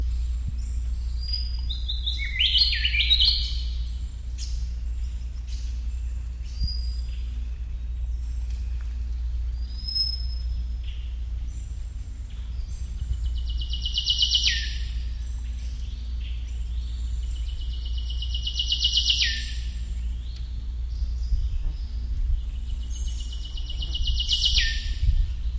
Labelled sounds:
Black-headed Whistler (Pachycephala monacha)
- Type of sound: song
- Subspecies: lugubris
- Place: Amamapare, Freeport, Papua, Indonesia
- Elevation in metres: 10
- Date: 1997-02-12 09:50